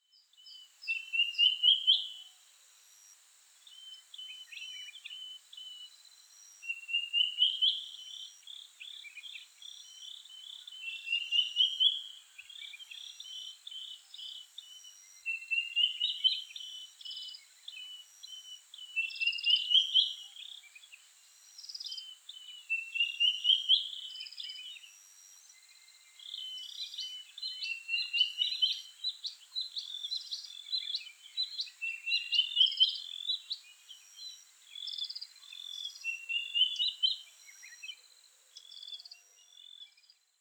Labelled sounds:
Square-tailed Drongo-Cuckoo (Surniculus lugubris)
- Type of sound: song
- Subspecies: barussarum
- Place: Vang Vieng (fields west), Vientiane Province, Laos
- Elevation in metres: 240
- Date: 2021-02-28 07:30